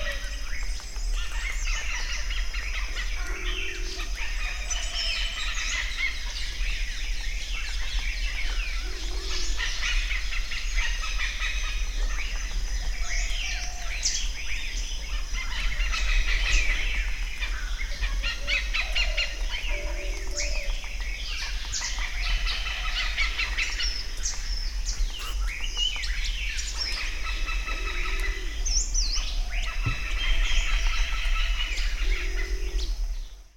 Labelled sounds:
Oriental Pied Hornbill (Anthracoceros albirostris)
- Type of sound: call